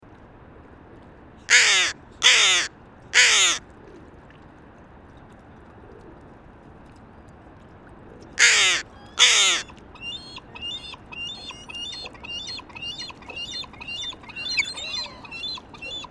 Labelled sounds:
American Crow (Corvus brachyrhynchos)
- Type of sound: call
- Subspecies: hesperis
- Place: Juanita Beach Park, King Co., Washington, United States
- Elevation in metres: 100
- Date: 2011-12-17 14:30